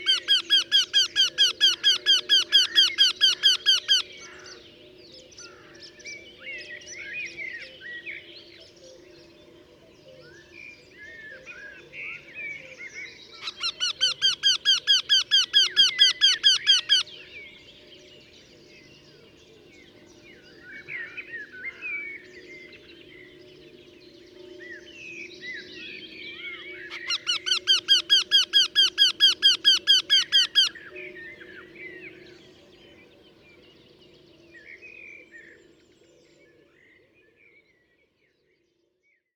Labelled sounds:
Eurasian Wryneck (Jynx torquilla)
- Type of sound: song